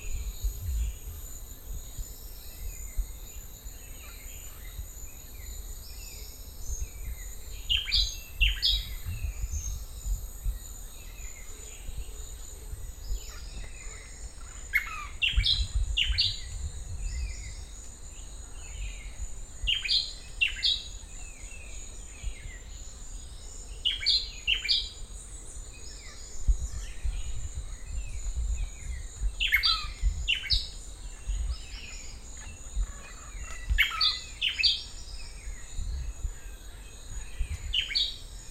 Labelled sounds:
Riverside Wren (Cantorchilus semibadius)
- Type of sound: song